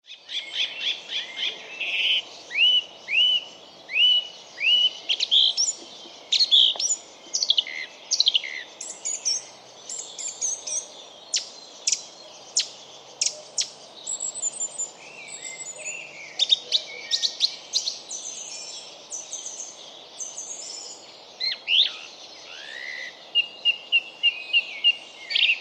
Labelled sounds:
Song Thrush (Turdus philomelos)
- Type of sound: song
- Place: Sisalde, Ames, A Coruña, Galicia, Spain
- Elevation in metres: 30
- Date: 2022-02-27 19:30